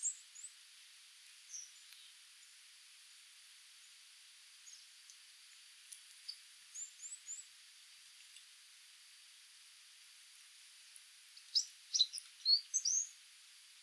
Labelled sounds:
Red-cheeked Cordon-bleu (Uraeginthus bengalus)